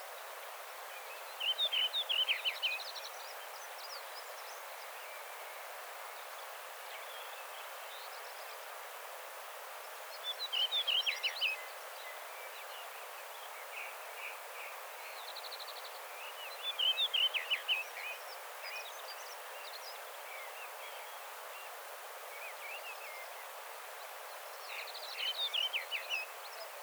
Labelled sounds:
Common Rock Thrush (Monticola saxatilis)
- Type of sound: song
- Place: Rüschegg, Schwarzenburg, Bern, Switzerland
- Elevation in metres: 1800
- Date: 2023-06-02 06:30